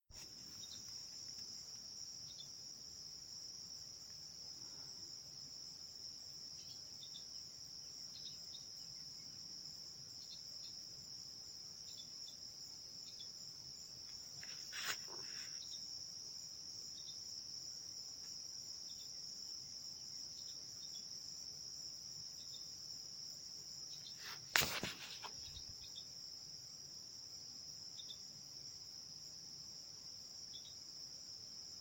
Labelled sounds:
Virginia Rail (Rallus limicola)
- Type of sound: call
- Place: Parc Le Rocher (near Saint-Amable), Lajemmerais, Québec, Canada
- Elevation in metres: 40
- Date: 2019-08-18 07:25
- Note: Heard in the reeds ... a rail ?